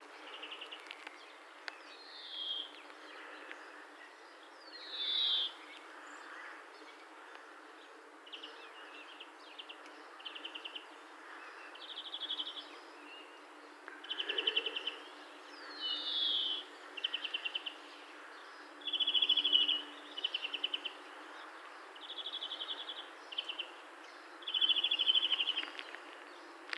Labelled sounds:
European Greenfinch (Chloris chloris)
- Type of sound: call, song
- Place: Bobingen / Schwettinger -in Bayern, Germany
- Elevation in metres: 516
- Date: 2021-03-08